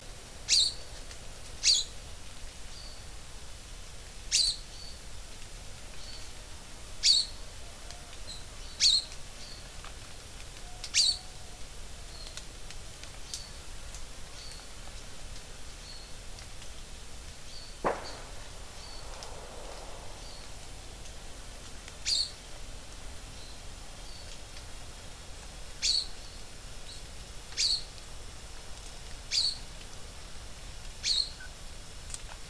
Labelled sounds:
Restinga Tyrannulet (Phylloscartes kronei)
- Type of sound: call
- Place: Itapoá - Volta Velha, Santa Catarina, Brazil
- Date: 2004-08-09 09:30
- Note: ID certainty 100%. (Archiv. tape 333 side B track 22 seq. A)